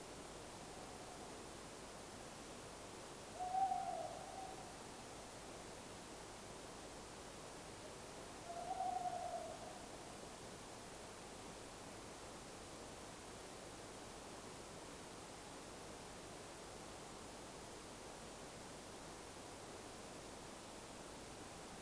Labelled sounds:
Tawny Owl (Strix aluco)
- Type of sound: song